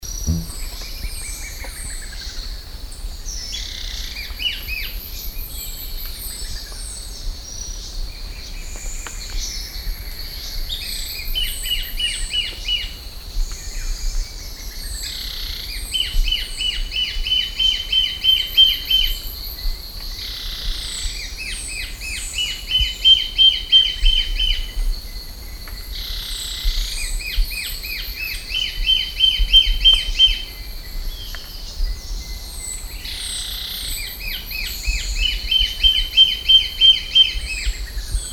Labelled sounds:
Rufous-breasted Leaftosser (Sclerurus scansor)
- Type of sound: song
- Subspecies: cearensis
- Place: Serra de Baturite, Ceara, Brazil
- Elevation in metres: 550
- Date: 1998-03-17 05:54